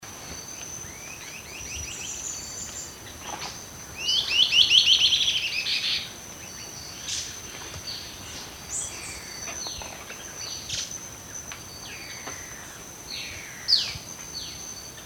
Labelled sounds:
Bicolored Antbird (Gymnopithys bicolor)
- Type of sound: song
- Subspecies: aequatorialis
- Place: Esmeraldas: Canandé, Ecuador
- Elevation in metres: 400
- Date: 2005-10-18 06:50
- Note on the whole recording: 2 birds at antswarm. Humid forest